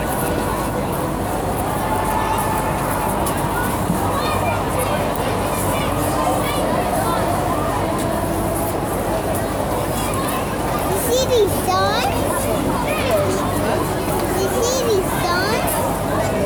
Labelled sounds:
Silver Gull (Chroicocephalus novaehollandiae)
- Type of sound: call